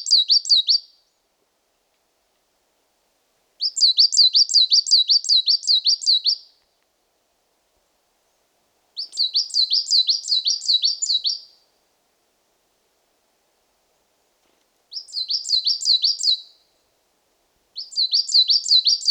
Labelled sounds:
Coal Tit (Periparus ater)